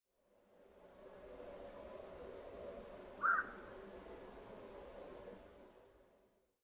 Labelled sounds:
Black-crowned Night Heron (Nycticorax nycticorax)
- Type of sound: nocturnal flight call
- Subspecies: nycticorax
- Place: Tianlin Community, Shanghai, China
- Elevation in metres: 10
- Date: 2022-05-16 01:00